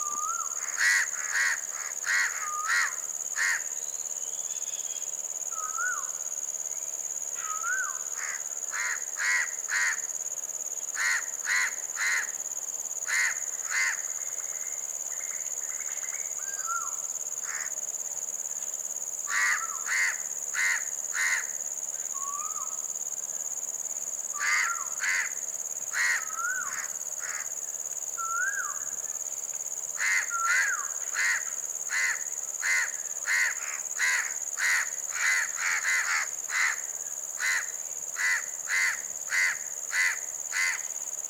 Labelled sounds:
House Crow (Corvus splendens)
- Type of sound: call
- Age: adult
- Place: Kranji Marshes, Singapore
- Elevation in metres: 10
- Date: 2023-03-19 09:22
- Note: A pair seen